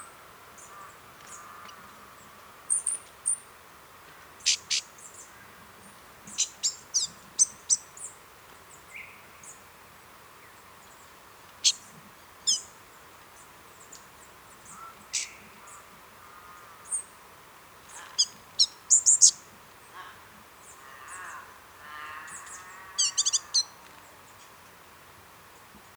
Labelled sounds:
Tasmanian Thornbill (Acanthiza ewingii)
- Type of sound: call